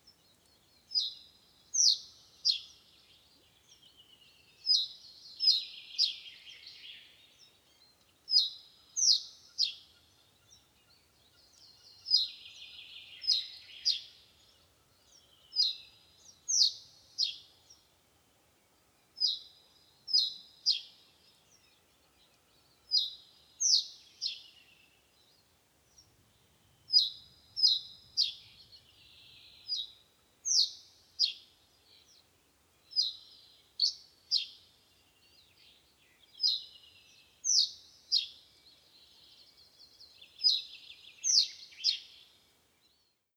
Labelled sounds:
Common Reed Bunting (Emberiza schoeniclus)
- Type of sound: song